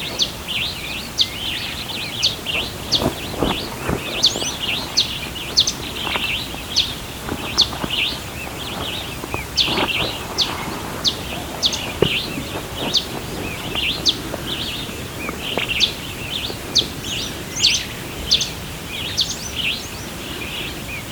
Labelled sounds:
Chilean Elaenia (Elaenia chilensis)
- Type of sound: dawn song